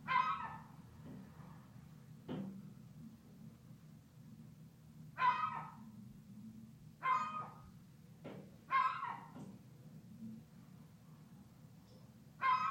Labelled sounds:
European Herring Gull (Larus argentatus)